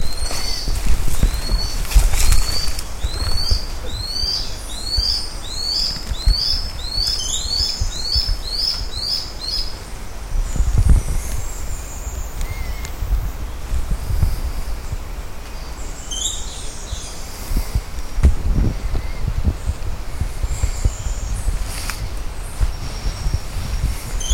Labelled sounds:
Lanceolated Monklet (Micromonacha lanceolata)
- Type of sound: song
- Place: Milpe, Pichincha, Ecuador
- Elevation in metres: 1000
- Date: 2012-03-18